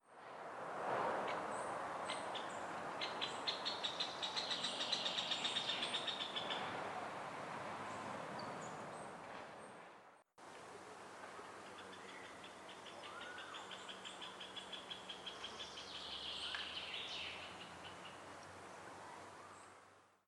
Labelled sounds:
Middle Spotted Woodpecker (Dendrocoptes medius)
- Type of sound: call
- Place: Räpina mansion, Põlva maakond, Estonia
- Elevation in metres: 50
- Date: 2020-06-26 19:00